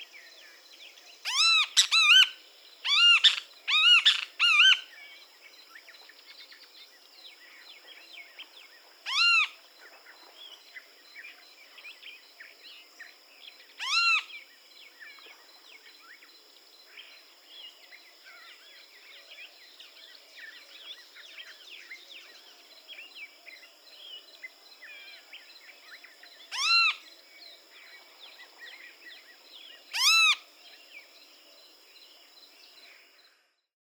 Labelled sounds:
Great Kiskadee (Pitangus sulphuratus)
- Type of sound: call